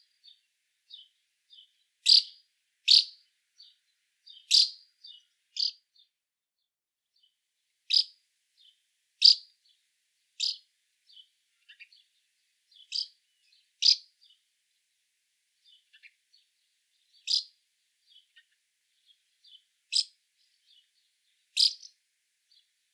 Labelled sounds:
Common House Martin (Delichon urbicum)